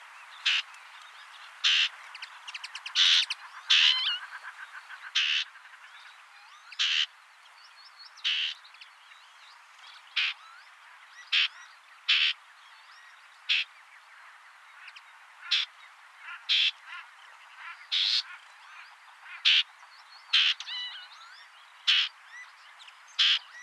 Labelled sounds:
Common Whitethroat (Curruca communis)
- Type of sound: warning
- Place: Falsterbo, Nabben - the tip only, Sweden
- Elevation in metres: 2
- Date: 2011-05-26 06:36